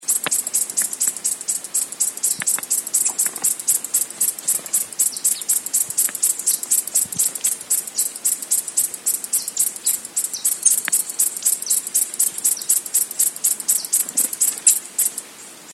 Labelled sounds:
Orange-headed Tanager (Thlypopsis sordida)
- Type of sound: call
- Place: Jujuy: Las Maderas, Argentina
- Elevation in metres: 1190
- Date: 2007-04-27 16:30
- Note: Tape ref. A 120-123